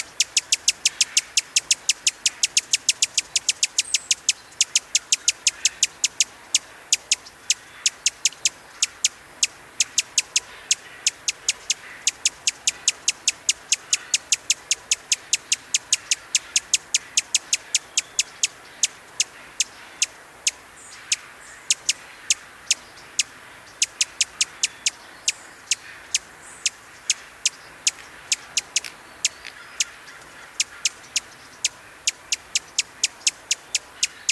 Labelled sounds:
Allen's Hummingbird (Selasphorus sasin)
- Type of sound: call